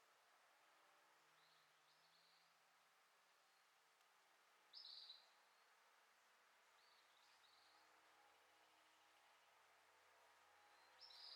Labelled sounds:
Tropical Kingbird (Tyrannus melancholicus)
- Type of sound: Dawn song